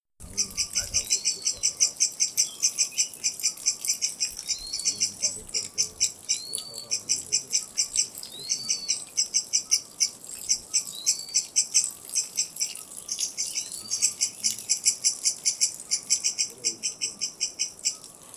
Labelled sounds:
Black-headed Sibia (Heterophasia desgodinsi)
- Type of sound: call
- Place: Baoshan Shi, Yunnan Sheng, China
- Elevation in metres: 1800
- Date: 2020-01-16 11:00